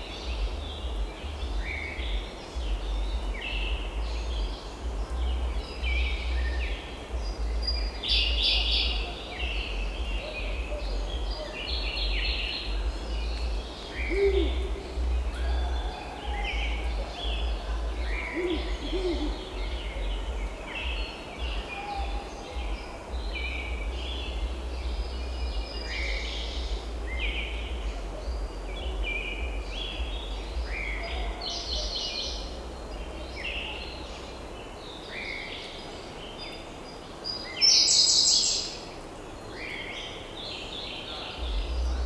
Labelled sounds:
Ural Owl (Strix uralensis)